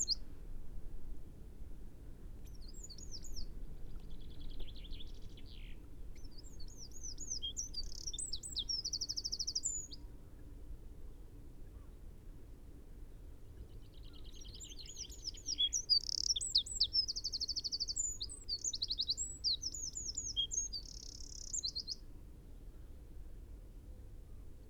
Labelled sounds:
Eurasian Wren (Troglodytes troglodytes)
- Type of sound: song
- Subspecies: troglodytes
- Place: Ryedale District (near Helperthorpe), North Yorkshire, England, United Kingdom
- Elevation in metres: 90
- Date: 2021-04-12 07:37